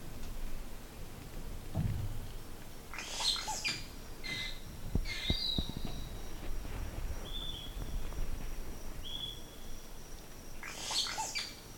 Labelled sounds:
Yellow-rumped Cacique (Cacicus cela)